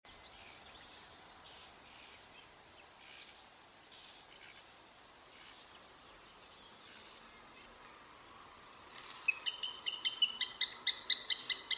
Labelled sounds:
Water Rail (Rallus aquaticus)
- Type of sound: alarm call
- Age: adult
- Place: Estuário do Âncora, Caminha, Viana do Castelo, Portugal
- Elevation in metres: 0
- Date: 2022-07-17 18:30
- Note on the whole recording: full recording